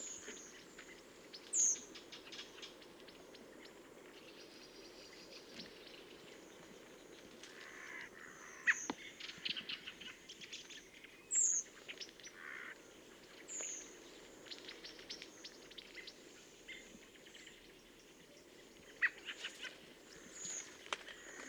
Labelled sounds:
Redwing (Turdus iliacus)
- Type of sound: flight call